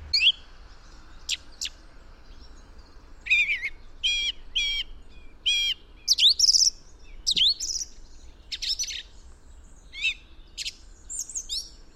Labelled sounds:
Song Thrush (Turdus philomelos)
- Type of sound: song